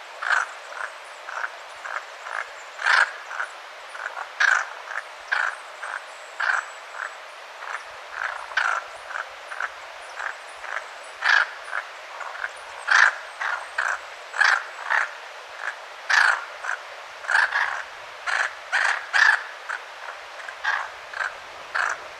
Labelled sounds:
Blue-banded Toucanet (Aulacorhynchus coeruleicinctis)
- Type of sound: song